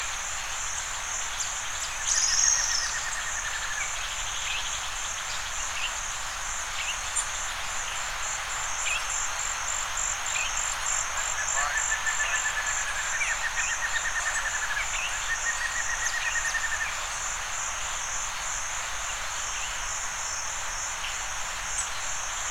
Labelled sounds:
Chestnut-backed Antshrike (Thamnophilus palliatus)
- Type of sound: song
- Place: Manu Andean Slope, Cuzco 1000 -, Peru
- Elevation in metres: 3500
- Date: 1995-06-27 10:00